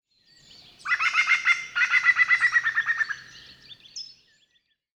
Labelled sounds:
Iberian Green Woodpecker (Picus sharpei)
- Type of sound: song
- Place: Escouloubre, Aude, Occitanie, France
- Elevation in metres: 1700
- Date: 2024-02-18 07:45